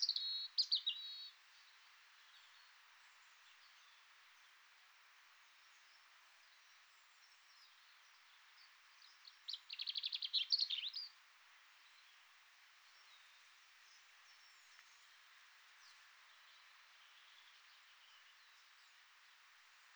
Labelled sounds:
European Robin (Erithacus rubecula)